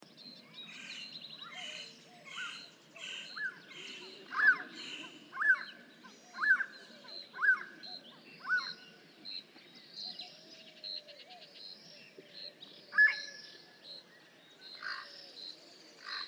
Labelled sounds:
Elegant Quail (Callipepla douglasii)
- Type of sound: call, song
- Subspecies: bensoni
- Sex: male, uncertain
- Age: adult, uncertain
- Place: Tesia, Rio Mayo, Sonora, Mexico
- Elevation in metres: 50
- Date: 2019-07-20 06:12
- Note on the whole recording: interval shortened at 1:07; excited song at the start, then advertising calls; interval shortened at 3:46, then two males chasing each other on foot at full sprint, followed by several interaction calls and one excited song after 4:34, with one more excited interaction after 5:33, the males apart but still aware of each other; interval shortened at 5:40 for one more excited song, with two females and three males visible now; passing horse and carriage